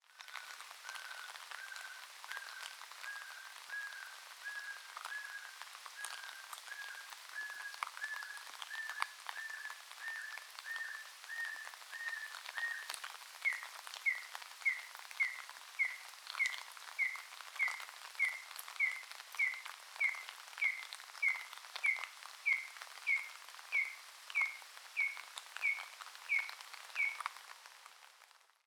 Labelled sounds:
Chestnut-headed Partridge (Arborophila cambodiana)
- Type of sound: song
- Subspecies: cambodiana
- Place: Bokor National Park, road up to top, Kampot Province, Cambodia
- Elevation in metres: 750
- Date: 2022-10-01 09:30